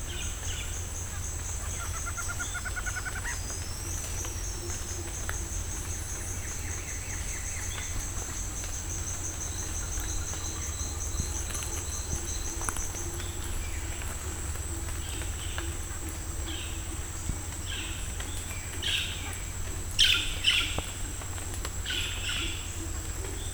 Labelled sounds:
Black-crowned Antshrike (Thamnophilus atrinucha)
- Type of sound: call, song
- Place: Pipeline Road, Soberania National Park, Panama
- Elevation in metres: 70
- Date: 2017-05-06 07:05